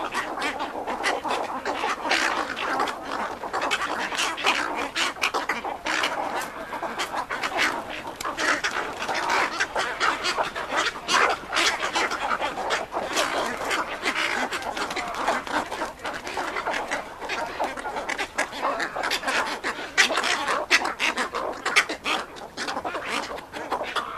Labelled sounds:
Western Cattle Egret (Bubulcus ibis)
- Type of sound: call